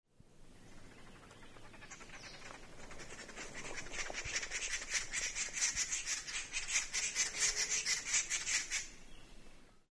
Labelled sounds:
Band-backed Wren (Campylorhynchus zonatus)
- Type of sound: call
- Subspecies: restrictus
- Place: Paraiso Azul, Guatemala
- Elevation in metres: 1700
- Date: 2011-04-10 08:00
- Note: Pine-oak woodland